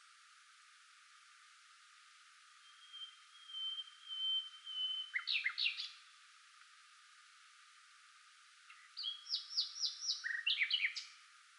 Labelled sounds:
Common Nightingale (Luscinia megarhynchos)
- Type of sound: song